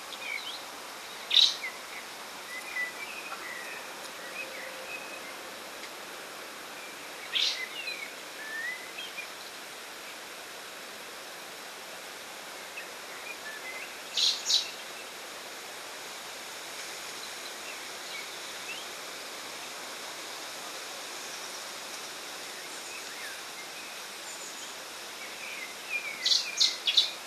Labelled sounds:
Common Blackbird (Turdus merula)